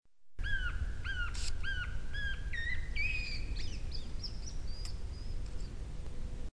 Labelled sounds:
Eurasian Pygmy Owl (Glaucidium passerinum)
- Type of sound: song
- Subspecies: passerinum
- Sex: male
- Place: Troitsk, gorod Troitsk, Moskovskaya oblast, Russian Federation
- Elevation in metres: 50
- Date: 2008-10-15 19:00